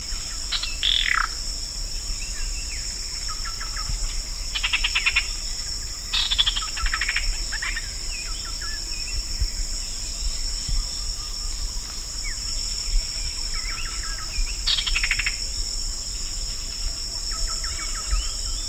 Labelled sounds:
Bold-striped Tit-Babbler (Mixornis bornensis)
- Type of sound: call
- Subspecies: javanicus
- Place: Rawa Danau, Padarincang, Serang, Banten, Indonesia
- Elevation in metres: 90
- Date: 1988-09-22 05:35